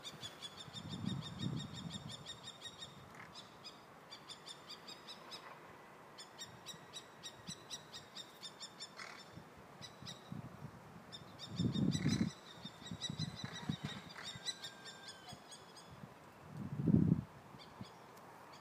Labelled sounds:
Common Kestrel (Falco tinnunculus)
- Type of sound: alarm call
- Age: adult
- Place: Vimodrone, Città Metropolitana di Milano, Lombardia, Italy
- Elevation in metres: 130
- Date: 2020-12-07 12:00
- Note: Common kestrel mobbed by hooded crows (Corvus cornix)